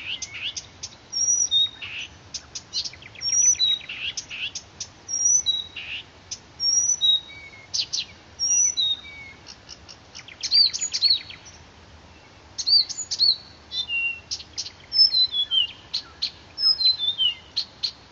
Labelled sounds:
Blyth's Reed Warbler (Acrocephalus dumetorum)
- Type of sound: song